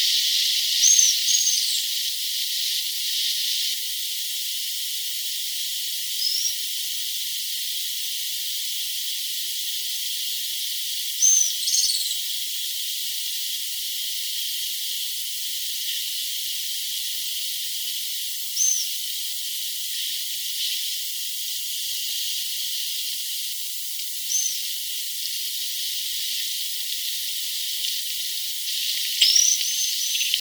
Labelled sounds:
Buff-banded Tyrannulet (Mecocerculus hellmayri)
- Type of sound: song
- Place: Parque Provincial Potrero de Yala, Jujuy, Argentina
- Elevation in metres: 1700
- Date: 2007-11-09
- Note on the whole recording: Un grupito muy activo en una arboleda a baja altura cerca de la toma de agua